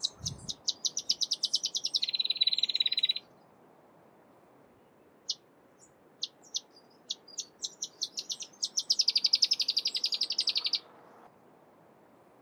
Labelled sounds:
Knysna Warbler (Bradypterus sylvaticus)
- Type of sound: song